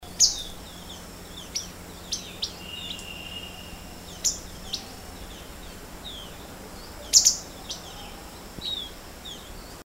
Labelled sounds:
Grey-headed Canary-flycatcher (Culicicapa ceylonensis)
- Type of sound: call
- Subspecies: calochrysea
- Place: Tiger Camp Lodge, Pampapuri, Uttarakhand, India
- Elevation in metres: 600
- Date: 2011-03-03
- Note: Calling in the grounds of the hotel